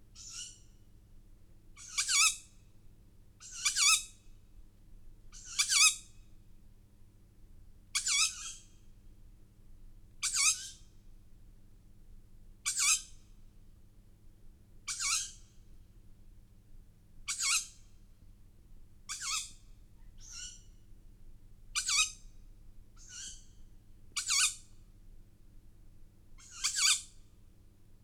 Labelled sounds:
Tawny Owl (Strix aluco)
- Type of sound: call